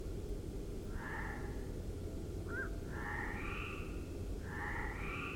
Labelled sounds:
Black-crowned Night Heron (Nycticorax nycticorax)
- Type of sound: nocturnal flight call
- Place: Avignon, Vaucluse, Provence-Alpes-Côte d'Azur, France
- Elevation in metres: 20
- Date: 2020-04-11 21:52